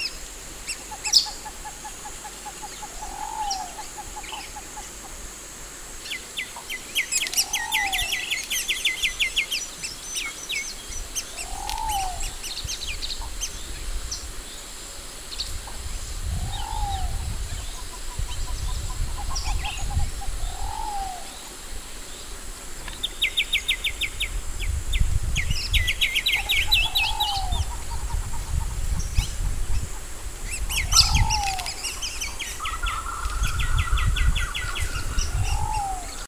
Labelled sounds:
White-winged Becard (Pachyramphus polychopterus)